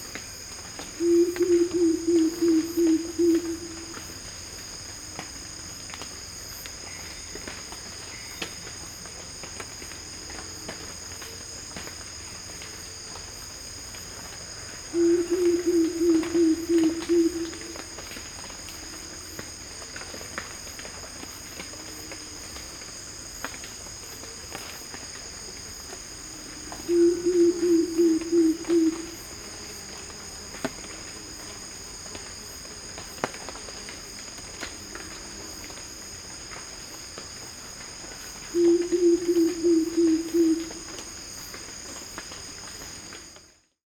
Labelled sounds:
Spectacled Imperial Pigeon (Ducula perspicillata)
- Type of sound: song